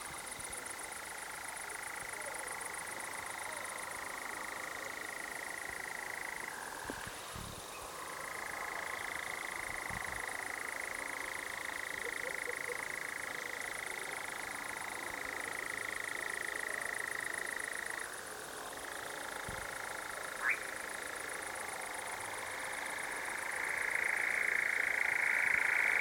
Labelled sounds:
European Nightjar (Caprimulgus europaeus)
- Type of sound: song